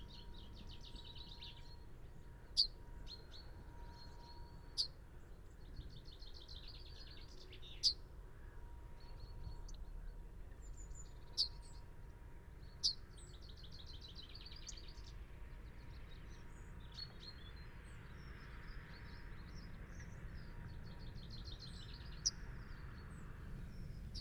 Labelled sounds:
Yellowhammer (Emberiza citrinella)
- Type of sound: call
- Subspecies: citrinella
- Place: Ryedale District (near Helperthorpe), North Yorkshire, England, United Kingdom
- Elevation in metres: 80
- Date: 2024-02-13 07:46